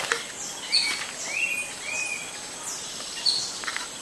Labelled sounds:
Bright-rumped Attila (Attila spadiceus)
- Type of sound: song
- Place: Betulia, Santander, Colombia
- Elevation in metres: 160
- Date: 2016-02-26 07:00
- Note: Heard on understory in forest interior of lowland evergreen forest. Recording distance was 8 meters